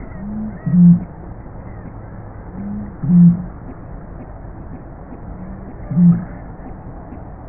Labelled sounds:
Eurasian Bittern (Botaurus stellaris)
- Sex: male
- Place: Great Britain (near Potter Heigham), Norfolk, England, United Kingdom
- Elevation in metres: 0
- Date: 2019-04-21 20:00